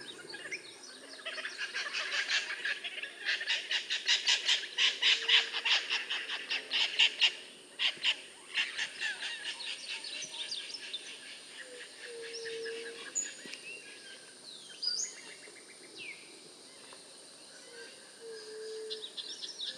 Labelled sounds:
Pacific-slope Flycatcher (Empidonax difficilis)
- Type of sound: call